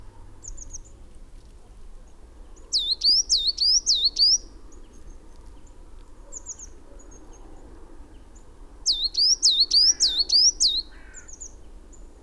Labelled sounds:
Coal Tit (Periparus ater)
- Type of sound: song
- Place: Ryedale District (near West Lutton), North Yorkshire, England, United Kingdom
- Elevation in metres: 100
- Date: 2012-01-15 08:19